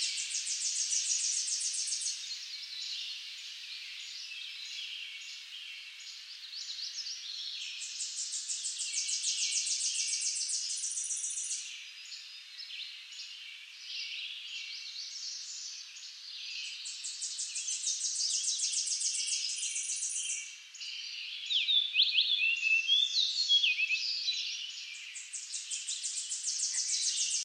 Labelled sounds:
Red Fox Sparrow (Passerella iliaca)
- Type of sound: song